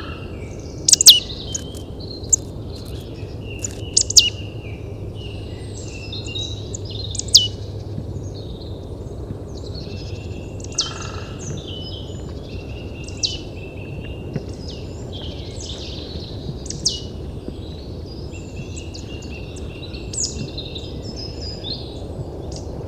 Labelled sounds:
Marsh Tit (Poecile palustris)
- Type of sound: call